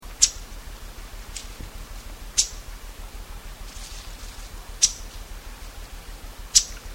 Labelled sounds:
Black-goggled Tanager (Trichothraupis melanops)
- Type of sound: call
- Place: Kms 9 to 12 on road Puente Azero - Monteagudo, Chuquisaca, Bolivia
- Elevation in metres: 1100
- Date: 1998-07-30 11:25
- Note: Two females or immatures. Were in a mixed flock